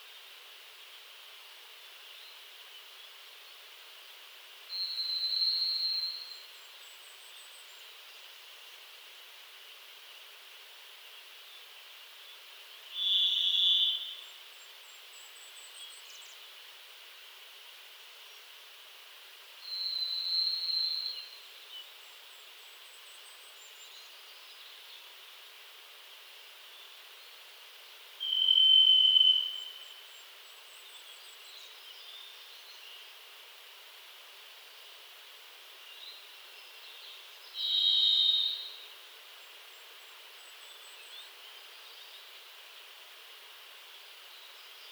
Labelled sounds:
Varied Thrush (Ixoreus naevius)
- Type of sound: song